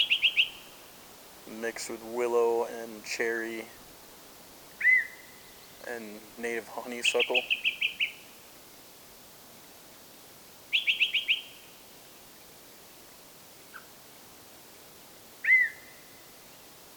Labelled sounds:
Yellow-breasted Chat (Icteria virens)